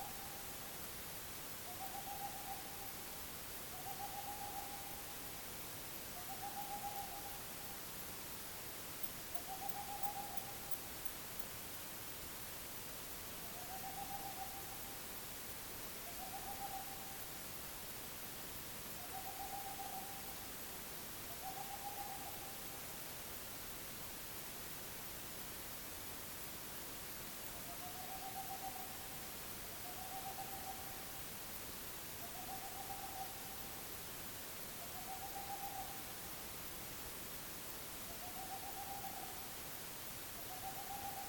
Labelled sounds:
Boreal Owl (Aegolius funereus)